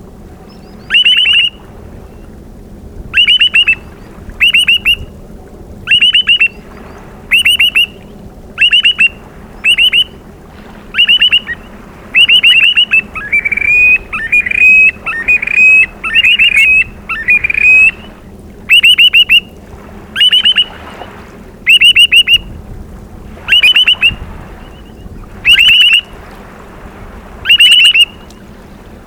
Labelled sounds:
Terek Sandpiper (Xenus cinereus)